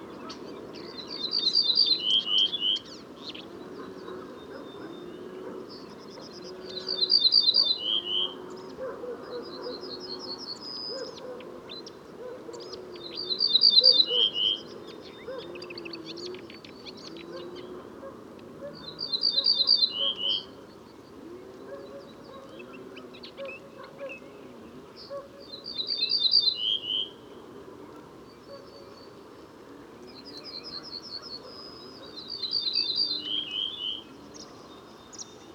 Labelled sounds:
Ortolan Bunting (Emberiza hortulana)
- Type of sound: song